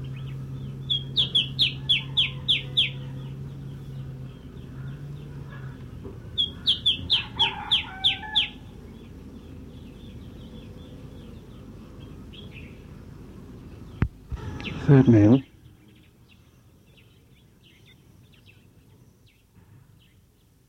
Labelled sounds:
Splendid Sunbird (Cinnyris coccinigastrus)
- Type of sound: song